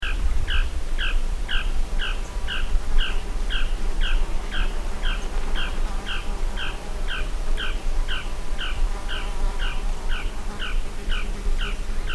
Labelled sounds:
Ampay Tapaculo (Scytalopus whitneyi)
- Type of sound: song
- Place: Bosque Ampay, Abancay, Apurímac, Peru
- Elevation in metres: 3600
- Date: 2016-09-03 11:30
- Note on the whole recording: Natural recording of a bird vocalizing from thick scrub/elfin forest on a steep hillside, above the Podocarpus forest and before the big clearing/huts